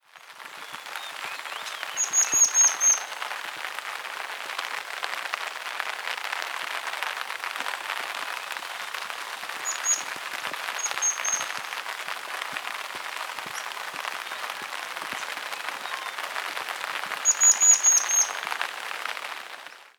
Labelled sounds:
Long-tailed Sibia (Heterophasia picaoides)
- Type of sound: call
- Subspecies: wrayi
- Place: Bukit Fraser, border of Pahang and Selangor, Malaysia
- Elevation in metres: 1200
- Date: 2019-05-02 13:30